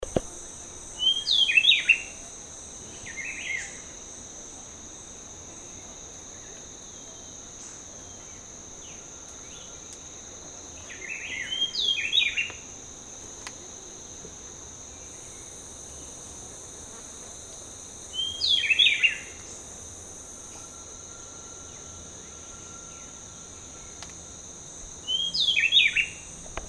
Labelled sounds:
Speckle-breasted Wren (Pheugopedius sclateri)
- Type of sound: song
- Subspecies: columbianus
- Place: Laguna Tabacal, Colombia
- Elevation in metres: 1600
- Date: 2015-01-14 15:00